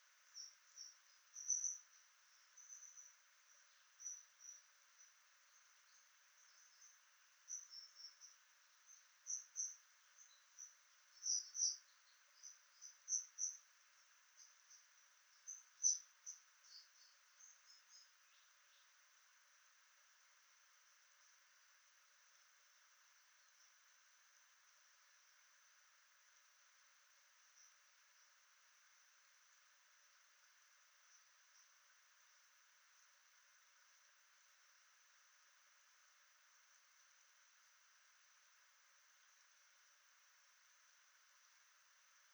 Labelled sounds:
White-throated Dipper (Cinclus cinclus)
- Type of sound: song